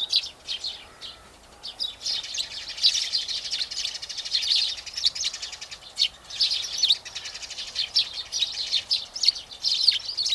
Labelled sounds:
Eurasian Tree Sparrow (Passer montanus)
- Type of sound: call